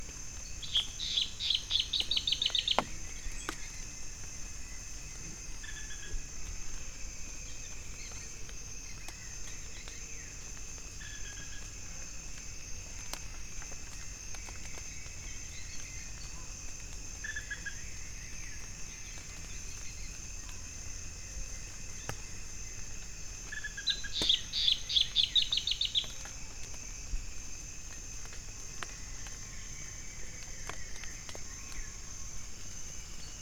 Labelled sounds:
Striated Antbird (Drymophila devillei)
- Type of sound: song
- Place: CICRA, Madre de Dios, PE, Bolivia
- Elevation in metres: 350
- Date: 2006-09-13 06:20
- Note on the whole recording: Habitat: Bamboo. Weather: Overcast. Perch height: 5m. Distance to observer: 5m. Id-ed by: Voice. Sex of main vocalizer: ?. Number vocalizing: 1